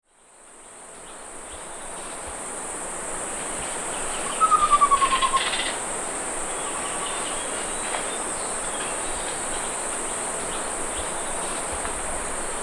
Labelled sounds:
Crescent-chested Babbler (Cyanoderma melanothorax)
- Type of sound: song
- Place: Gunung Gede National Park, Java, Indonesia
- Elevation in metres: 1350